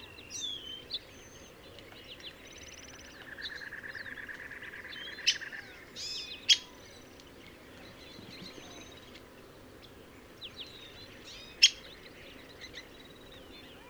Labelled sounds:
Ladder-backed Woodpecker (Dryobates scalaris)
- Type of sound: call